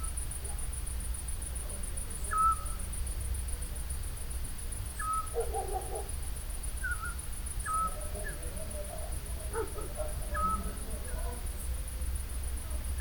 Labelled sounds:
Eurasian Scops Owl (Otus scops)
- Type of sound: song